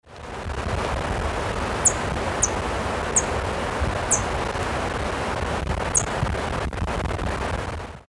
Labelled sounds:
Rainbow Starfrontlet (Coeligena iris)
- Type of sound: call
- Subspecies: hesperus
- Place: Azuay: Cañayacu 7 km NNE Chaucha, Ecuador
- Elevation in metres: 3000
- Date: 1995-02-08 7:40